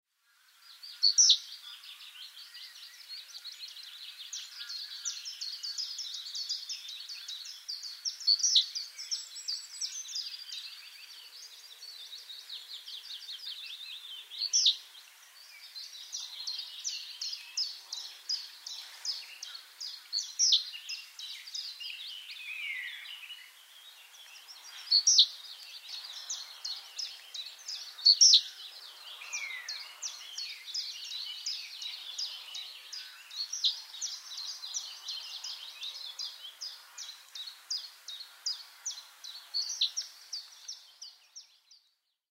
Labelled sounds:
Great Tit (Parus major)
- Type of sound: call
- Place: Golfzangweg, Meijendel, Wassenaar, ZH, Netherlands
- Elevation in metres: 4
- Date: 2012-04-11 08:00